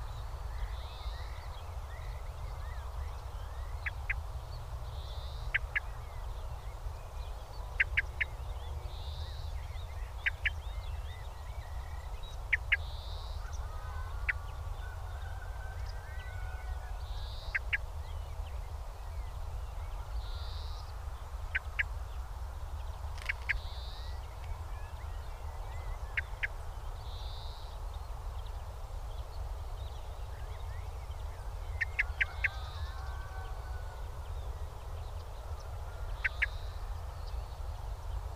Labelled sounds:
Common Blackbird (Turdus merula)
- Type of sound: call